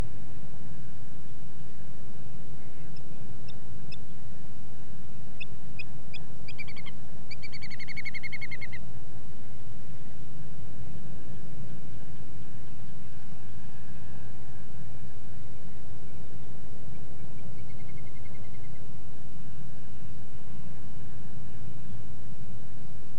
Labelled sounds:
Little Grebe (Tachybaptus ruficollis)
- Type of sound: nocturnal flight call
- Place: Tacumshane, Wexford, County Wexford, Ireland
- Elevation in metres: 0
- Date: 2022-05-06 02:00